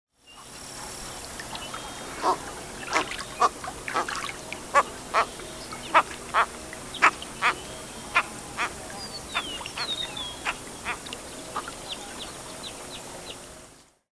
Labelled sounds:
Western Cattle Egret (Bubulcus ibis)
- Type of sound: flight call
- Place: T. M. Goodwin Waterfowl Management Area, Brevard County, Florida, United States
- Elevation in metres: 10
- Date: 2018-02-26 09:41
- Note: three took flight as I walked by